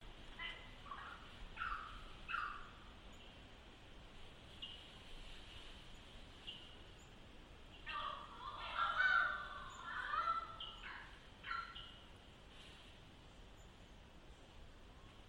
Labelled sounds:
Orange-footed Scrubfowl (Megapodius reinwardt)
- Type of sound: call
- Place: Little Mulgrave, Cairns Regional, Queensland, Australia
- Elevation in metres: 100
- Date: 2017-10-12 09:30
- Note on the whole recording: Birds on ground in rain-forested gully beside house. There is a nesting mound close by Recorded from window of house